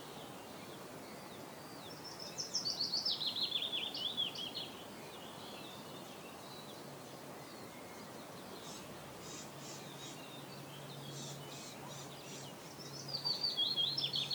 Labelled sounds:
Willow Warbler (Phylloscopus trochilus)
- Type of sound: song